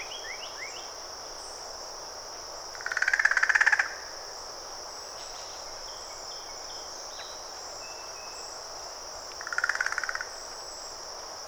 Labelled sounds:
American Crow (Corvus brachyrhynchos)
- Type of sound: rattle